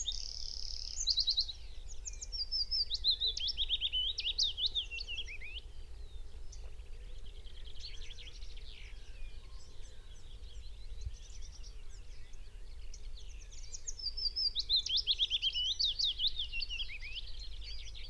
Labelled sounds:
Willow Warbler (Phylloscopus trochilus)
- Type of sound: song
- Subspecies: trochilus
- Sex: male
- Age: adult
- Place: Ryedale District (near Helperthorpe), North Yorkshire, England, United Kingdom
- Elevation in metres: 80
- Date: 2020-04-25 06:08